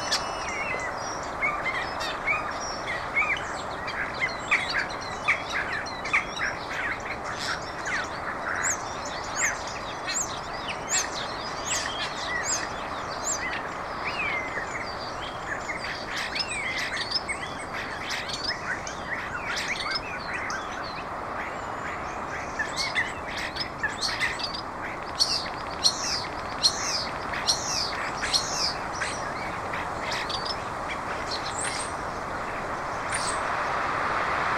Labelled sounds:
Common Starling (Sturnus vulgaris)
- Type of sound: song